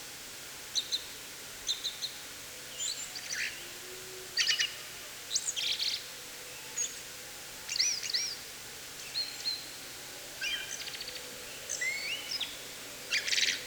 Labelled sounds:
Song Thrush (Turdus philomelos)
- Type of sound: song